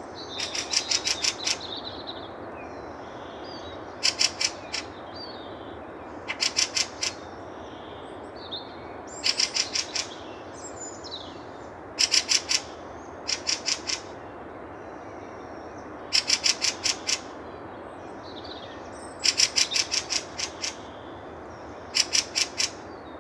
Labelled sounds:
Fieldfare (Turdus pilaris)
- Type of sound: call